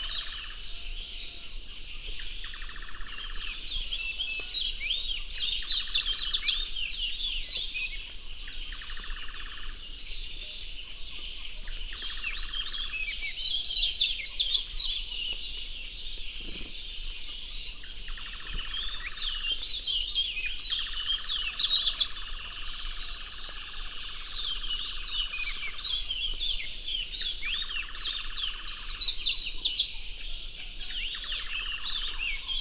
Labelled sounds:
Souimanga Sunbird (Cinnyris sovimanga)
- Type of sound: song